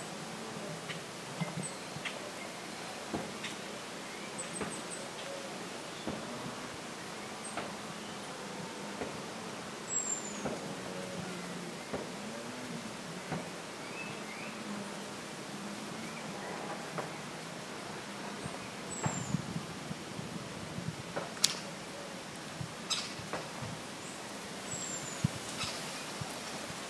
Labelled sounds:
Yucatan Woodpecker (Melanerpes pygmaeus)
- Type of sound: call